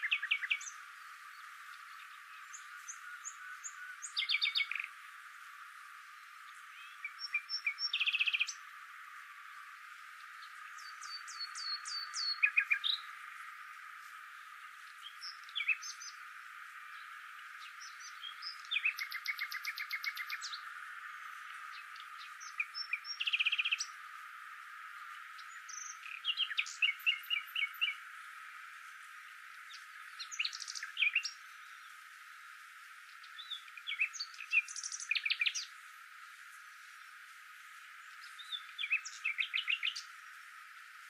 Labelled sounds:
Common Nightingale (Luscinia megarhynchos)
- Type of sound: song